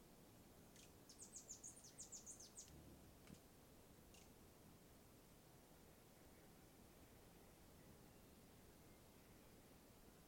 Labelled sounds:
Tyrian Metaltail (Metallura tyrianthina)
- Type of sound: song